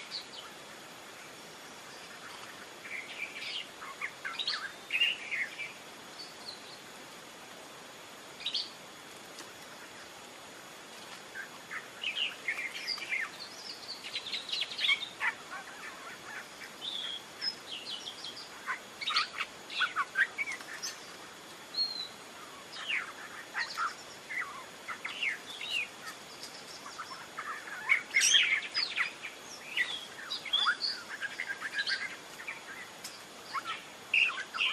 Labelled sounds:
Long-tailed Mockingbird (Mimus longicaudatus)